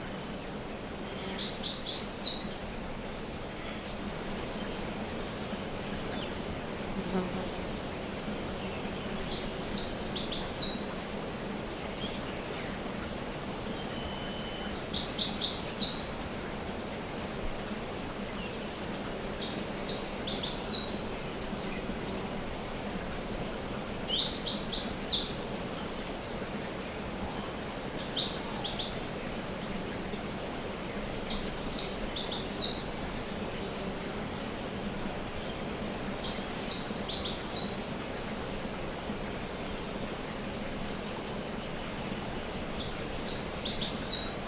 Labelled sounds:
Dusky-headed Brushfinch (Atlapetes fuscoolivaceus)
- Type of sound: song